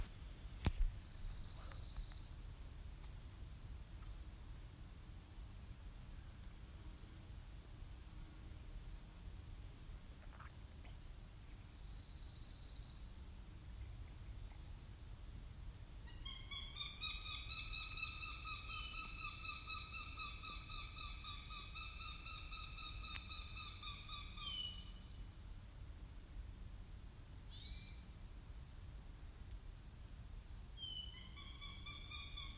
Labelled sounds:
Northern Goshawk (Accipiter gentilis)
- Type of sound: alarm call
- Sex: male
- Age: adult
- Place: Middlesex County, Massachusetts, United States
- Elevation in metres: 100
- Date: 2020-06-21 08:00